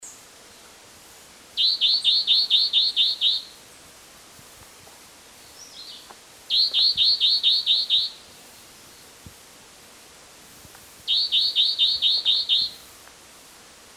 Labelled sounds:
Mangrove Vireo (Vireo pallens)
- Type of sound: song
- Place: Rio Bravo Research Area, Orange Walk Dist., Belize
- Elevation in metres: 100
- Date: 1994-02-24
- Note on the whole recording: Natural songs (two different song phrases included)